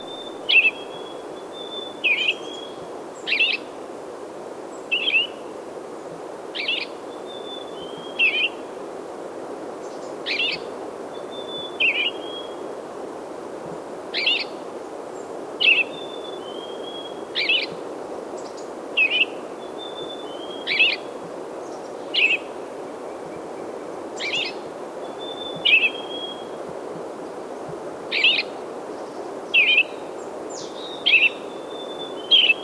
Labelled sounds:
Purple Finch (Haemorhous purpureus)
- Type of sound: song
- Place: Buckhorn Campground, San Gabriel Mountains, Los Angeles County, California, United States
- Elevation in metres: 2000
- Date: 2014-03-29 14:37
- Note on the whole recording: Female purple finch. Seen perched at the top of white fir. Other trees in the area: Jeffrey pine, white alder, incense cedar, sugar pine, and sparse chaparral. North-facing slope with nearby creeks. Equipment: Olympus LS-10S with a Telinga 22 inch paraboloid equipped with a Sennheiser ME62 microphone